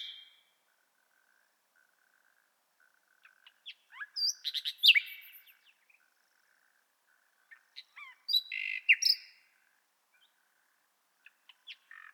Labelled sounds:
Common Nightingale (Luscinia megarhynchos)
- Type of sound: song